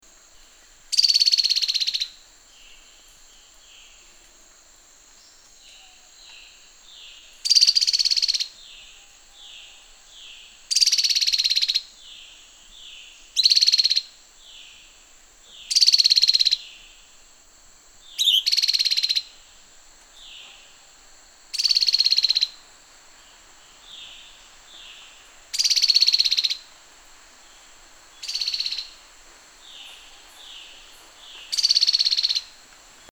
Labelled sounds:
Black-faced Antbird (Myrmoborus myotherinus)
- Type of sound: call
- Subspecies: elegans
- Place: El Para, east of Archidona, Napo, Ecuador
- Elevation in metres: 750
- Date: 2012-03-25 12:30
- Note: rattle calls from a male bird in response to playback of self